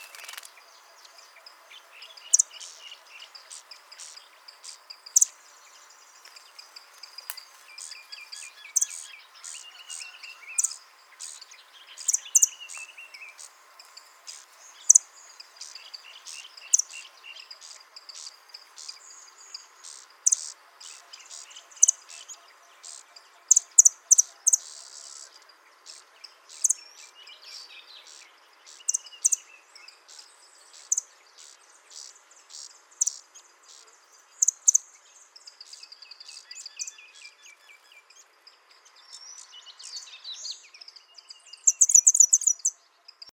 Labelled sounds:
Red Fody (Foudia madagascariensis)
- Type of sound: song